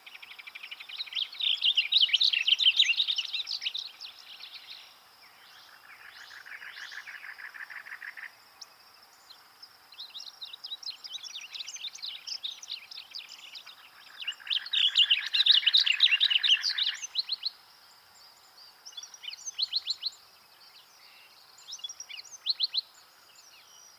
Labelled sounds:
Blue Grosbeak (Passerina caerulea)
- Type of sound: song